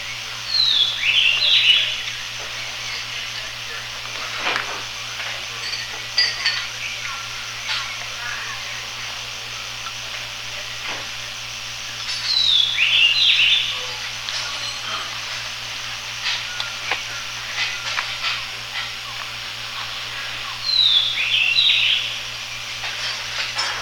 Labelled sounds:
Spot-breasted Wren (Pheugopedius maculipectus)
- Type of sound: song